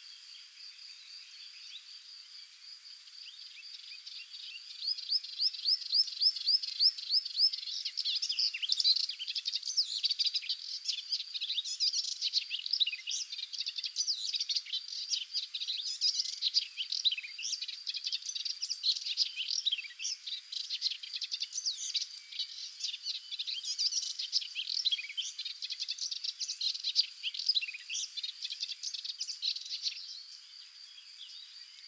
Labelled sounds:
Melodious Warbler (Hippolais polyglotta)
- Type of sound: song